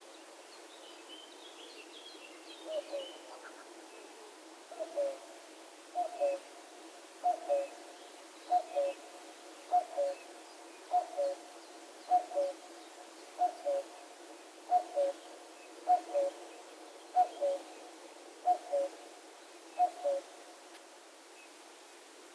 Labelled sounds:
Common Cuckoo (Cuculus canorus)
- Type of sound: song
- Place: Stadtwald Augsburg, WEST OF LANGES GERÄUMT, Germany
- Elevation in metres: 500
- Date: 2015-06-07 05:30